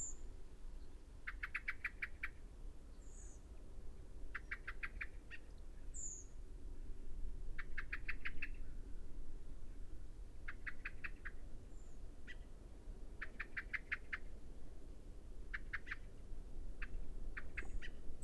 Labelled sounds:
Common Blackbird (Turdus merula)
- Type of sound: call